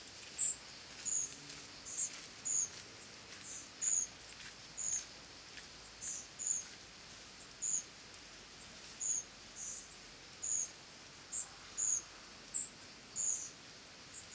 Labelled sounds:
Mediterranean Flycatcher (Muscicapa tyrrhenica)
- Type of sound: call
- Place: Arrondissement de Sartène (near Zonza), Corse-du-Sud, Corsica, France
- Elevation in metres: 0
- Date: 2022-06-29 10:00